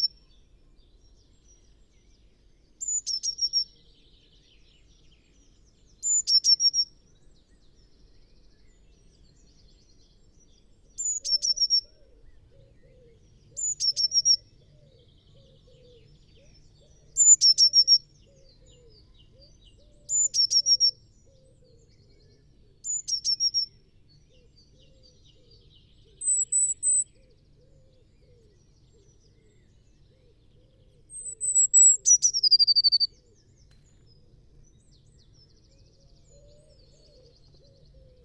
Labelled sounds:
Eurasian Blue Tit (Cyanistes caeruleus)
- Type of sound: call